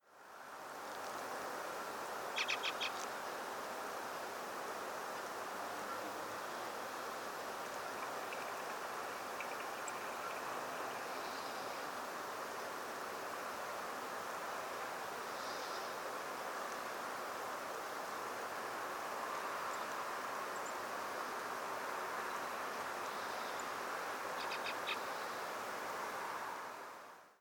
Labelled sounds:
Ring Ouzel (Turdus torquatus)
- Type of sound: nocturnal flight call
- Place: Tarnos, Landes, Nouvelle-Aquitaine, France
- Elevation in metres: 40
- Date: 2022-03-29 22:55